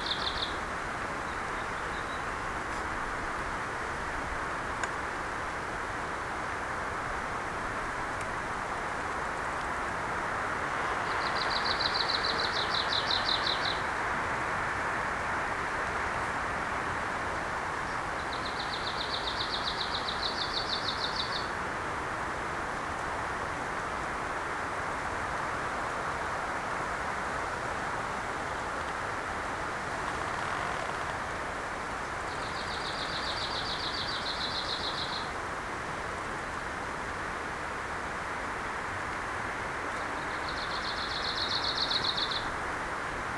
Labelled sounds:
Arctic Warbler (Phylloscopus borealis)
- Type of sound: song